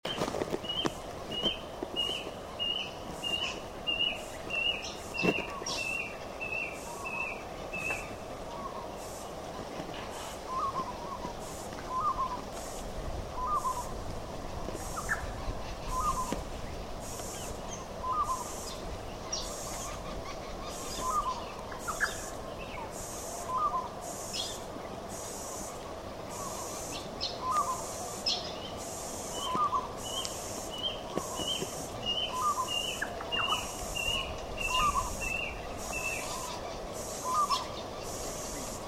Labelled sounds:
Brush Cuckoo (Cacomantis variolosus)
- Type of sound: call
- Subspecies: variolosus
- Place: Ord River Dam, Lake Argyle, Western Australia, Australia
- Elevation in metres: 100
- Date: 2015-10-25 12:30